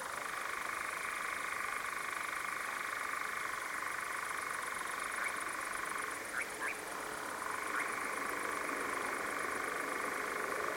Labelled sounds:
European Nightjar (Caprimulgus europaeus)
- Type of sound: song